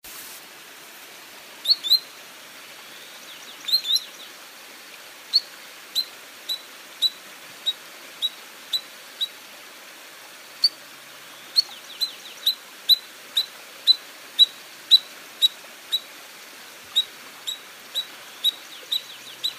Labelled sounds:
Spotted Sandpiper (Actitis macularius)
- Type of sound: alarm call, call
- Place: Ravenal Ranch, Lyon County, Nevada, United States
- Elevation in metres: 1700
- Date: 2016-06-27 08:00
- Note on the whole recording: Fairly certain this was an alarm type cal as the bird was pacing back and forth and seemed to be reacting to my proximity. About 20ft away along a rocky banked river, likely had a nest or young nearby. Amplified and high pass filter with Audacity